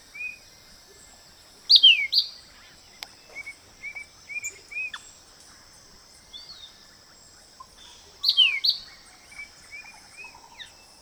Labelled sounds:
White-necked Puffbird (Notharchus hyperrhynchus)
- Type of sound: song